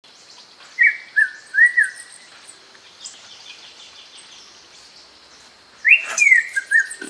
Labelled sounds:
Black-throated Grosbeak (Saltator fuliginosus)
- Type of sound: song
- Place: Trilha dos Tucanos, Tapirai, São Paulo, Brazil
- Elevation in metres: 750
- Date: 2018-09-08 9:01